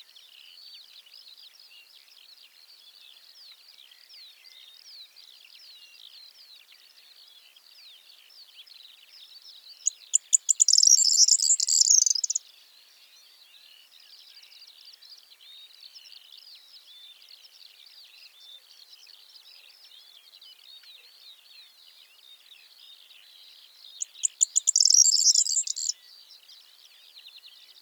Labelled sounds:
Corn Bunting (Emberiza calandra)
- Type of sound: song